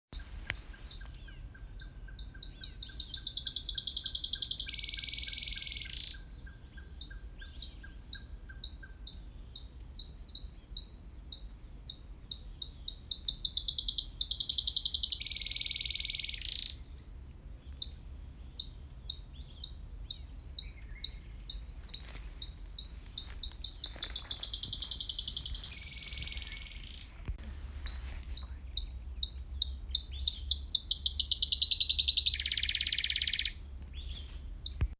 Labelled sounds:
Knysna Warbler (Bradypterus sylvaticus)
- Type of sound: song
- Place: Ferncliffe Nature Reserve, KwaZulu-Natal, South Africa
- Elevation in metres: 1000
- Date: 2017-08-27 08:30
- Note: No filtering or adjustment to original recording. Single male calling, and responding to playback of own call. Relatively open habitat for this species, spending majority of time in scrubby undergrowth